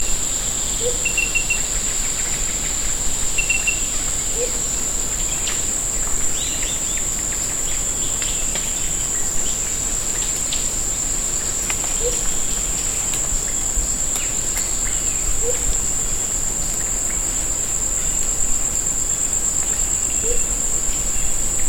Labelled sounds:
Red-vented Malimbe (Malimbus scutatus)
- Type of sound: call
- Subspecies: scutatus
- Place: Parc National de la Forêt de Taï, Ivory Coast
- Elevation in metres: 130
- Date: 2015-03-05 10:30